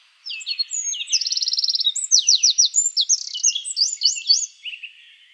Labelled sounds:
Eurasian Wren (Troglodytes troglodytes)
- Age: adult
- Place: Kudowa-Zdrój, Powiat kłodzki, Dolnośląskie, Poland
- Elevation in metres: 380
- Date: 2020-03-05 06:00